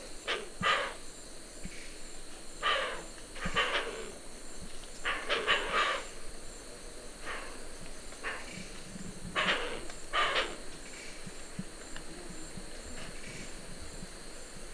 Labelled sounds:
Hoatzin (Opisthocomus hoazin)
- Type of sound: call